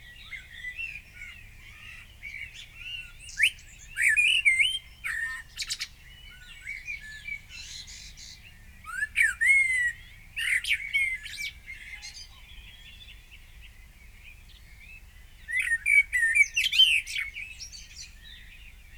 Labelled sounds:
Common Blackbird (Turdus merula)
- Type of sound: song